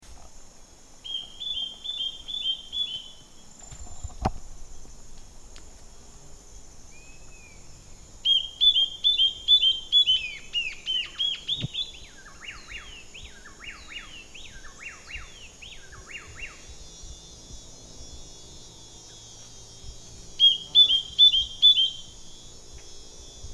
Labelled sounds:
Willis's Antbird (Cercomacroides laeta)
- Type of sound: song
- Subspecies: laeta
- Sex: female, male
- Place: São Miguel do Guamá, Pará, Brazil
- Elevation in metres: 10
- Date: 2012-11-14 06:30
- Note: FNJV 29660 - Casa da Floresta